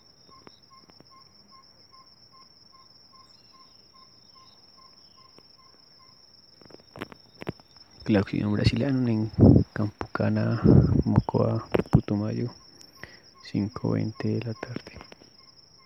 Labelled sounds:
Ferruginous Pygmy Owl (Glaucidium brasilianum)
- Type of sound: song